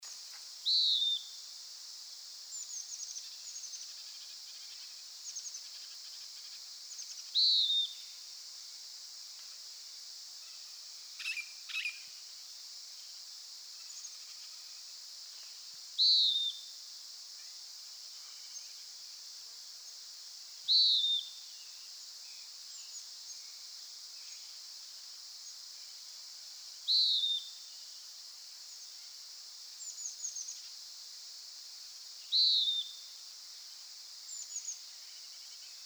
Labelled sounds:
Western Wood Pewee (Contopus sordidulus)
- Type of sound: call
- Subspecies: veliei
- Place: Cave Creek Canyon, Main Fork, Chiricahua Mountains, Cochise County, Arizona, United States
- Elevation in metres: 1500
- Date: 2012-06-23 07:17